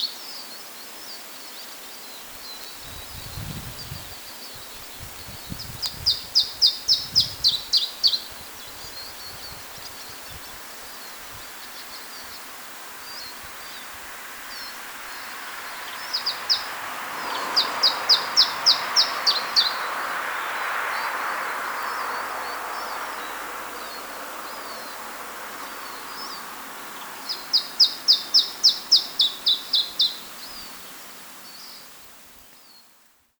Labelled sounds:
Iberian Chiffchaff (Phylloscopus ibericus)
- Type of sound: song